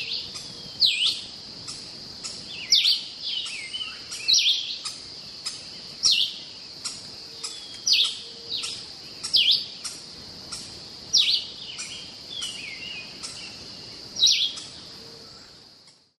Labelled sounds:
Chivi Vireo (Vireo chivi)
- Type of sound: song